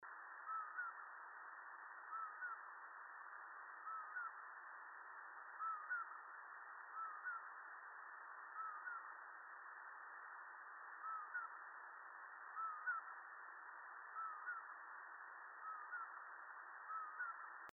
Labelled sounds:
Common Poorwill (Phalaenoptilus nuttallii)
- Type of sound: song
- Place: Bonita Canyon, Chiricahua NM, Arizona, United States
- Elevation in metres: 1600
- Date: 2016-08-15 19:30
- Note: Editing: High-pass filter, cutoff frequency 1kHz, silence in HI-LO frequencies, some amplification. Equipment: Olympus WS-822 digital recorder with Audio-technica ATR 6550 shotgun